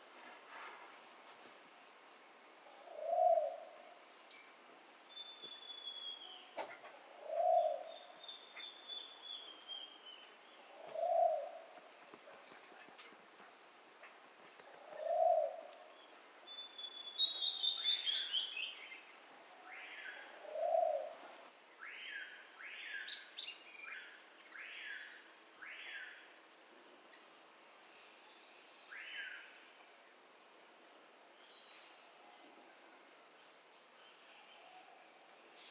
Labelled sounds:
Plumbeous Pigeon (Patagioenas plumbea)